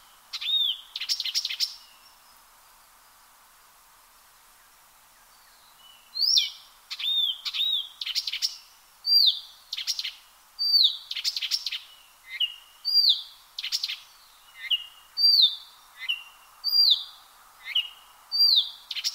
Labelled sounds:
Blyth's Reed Warbler (Acrocephalus dumetorum)